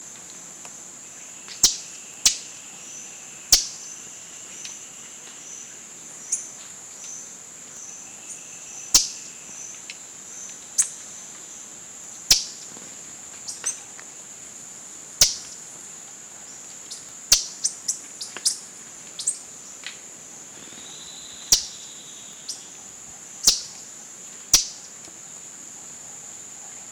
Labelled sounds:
Paradise Tanager (Tangara chilensis)
- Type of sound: call
- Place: km 88 area, Bolivar, Venezuela
- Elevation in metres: 100
- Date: 2002-07-25 09:00
- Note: ID certainty 100%. (Archiv. tape 152 side B track 20 seq. B)